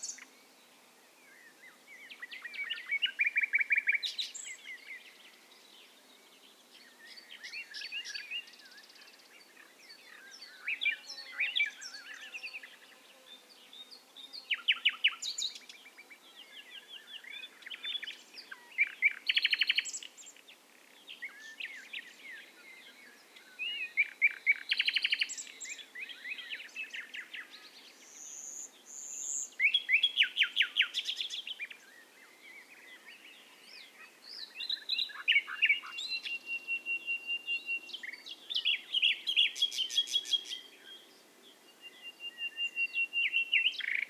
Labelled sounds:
Common Nightingale (Luscinia megarhynchos)
- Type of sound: song